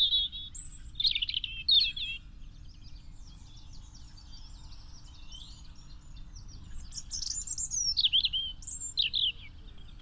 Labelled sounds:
European Robin (Erithacus rubecula)
- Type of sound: song